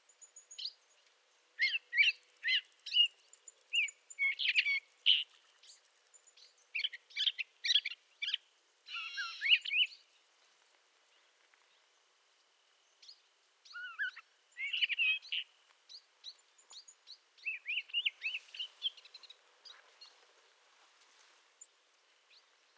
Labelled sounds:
Crissal Thrasher (Toxostoma crissale)
- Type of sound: song